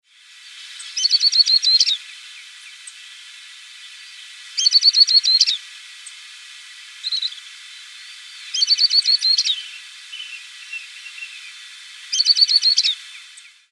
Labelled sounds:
Southern Beardless Tyrannulet (Camptostoma obsoletum)
- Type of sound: song
- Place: Acambuco, Tartagal, Salta, Argentina
- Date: 2005-10-09